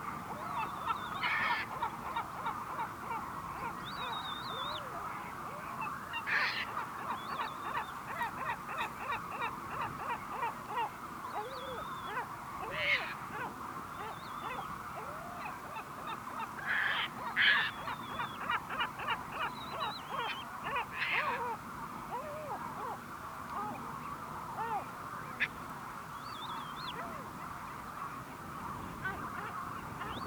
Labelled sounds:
Caspian Tern (Hydroprogne caspia)